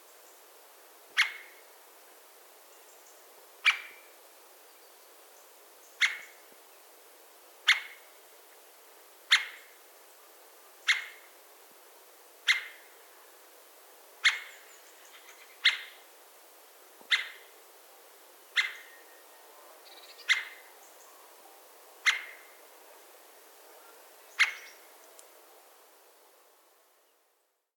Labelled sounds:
Eurasian Three-toed Woodpecker (Picoides tridactylus)
- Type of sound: call
- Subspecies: alpinus
- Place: Grünenbergpass, Bern, Switzerland
- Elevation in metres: 1600
- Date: 2021-09-28 13:00